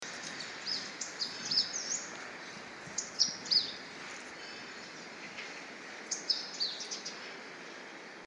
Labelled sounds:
Claudia's Leaf Warbler (Phylloscopus claudiae)
- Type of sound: call
- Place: Peking University Health Science Center, Beijing, China
- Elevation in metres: 50
- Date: 2022-05-06 15:30